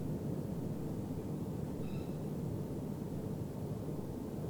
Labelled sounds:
Common Moorhen (Gallinula chloropus)
- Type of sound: nocturnal flight call
- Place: Thimbirigasyaya (near Colombo), Colombo, Western Province, Sri Lanka
- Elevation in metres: 10
- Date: 2020-04-18 23:00
- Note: Sono fits Moorhen very well